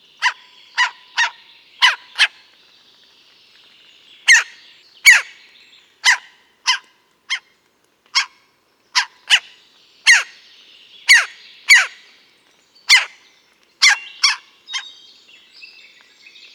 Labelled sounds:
European Green Woodpecker (Picus viridis)
- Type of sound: begging call